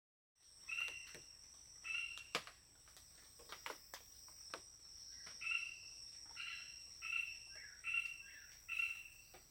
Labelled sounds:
Greater Racket-tailed Drongo (Dicrurus paradiseus)
- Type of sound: call
- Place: Teluk Meranti, Kabupaten Pelalawan, Riau, Indonesia
- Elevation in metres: 30
- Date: 2020-05-20 10:30